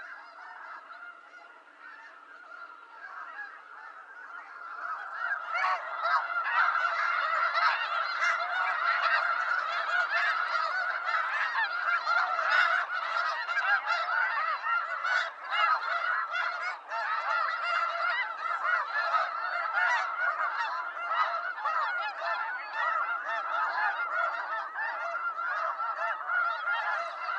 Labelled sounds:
Snow Goose (Anser caerulescens)
- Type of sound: call